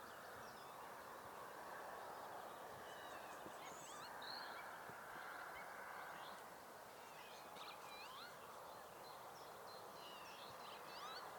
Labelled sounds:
Northern Lapwing (Vanellus vanellus)
- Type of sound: flight call, song
- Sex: female, male
- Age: adult
- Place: Arrondissement d'Abbeville (near Port-le-Grand), Somme, Hauts-de-France, France
- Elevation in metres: 0
- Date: 2021-04-12 09:30